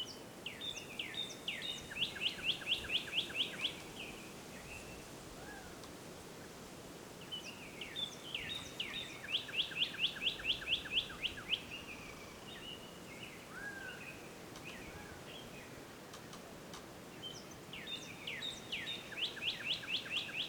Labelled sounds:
Northern Cardinal (Cardinalis cardinalis)
- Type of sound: song